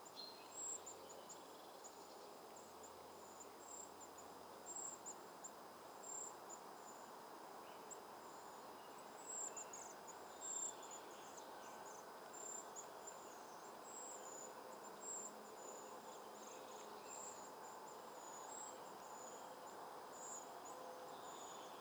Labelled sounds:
Eurasian Treecreeper (Certhia familiaris)
- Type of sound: call